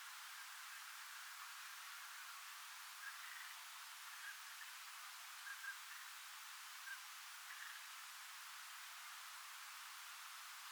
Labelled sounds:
Northern Pintail (Anas acuta)
- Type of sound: nocturnal flight call
- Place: Tombeek Kerkstraat (near Overijse), Vlaams-Brabant, Vlaanderen, Belgium
- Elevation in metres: 50
- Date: 2021-03-24 02:00